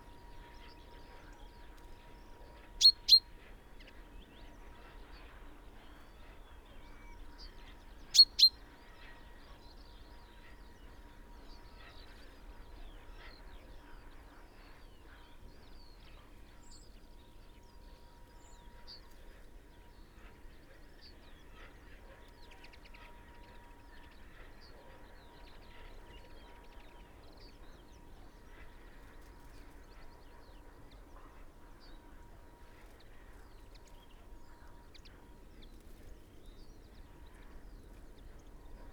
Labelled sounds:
Common Chaffinch (Fringilla coelebs)
- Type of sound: call